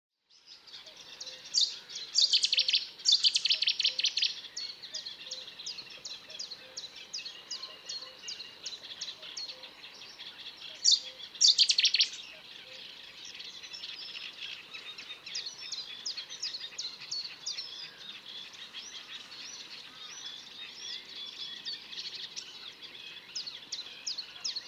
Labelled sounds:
Cetti's Warbler (Cettia cetti)
- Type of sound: song
- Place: Mechelen, Antwerp, Flanders, Belgium
- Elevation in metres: 0
- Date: 2020-05-17 06:00